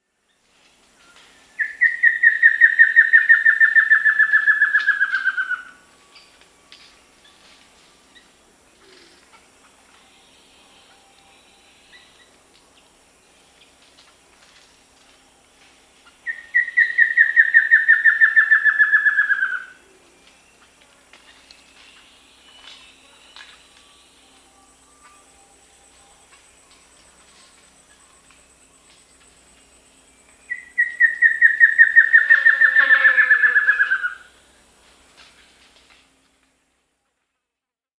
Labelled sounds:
Scarlet-rumped Trogon (Harpactes duvaucelii)
- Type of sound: song
- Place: Lower Kinabatangan River, Sabah, Borneo, Malaysia
- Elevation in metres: 20
- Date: 2015-07-23 08:30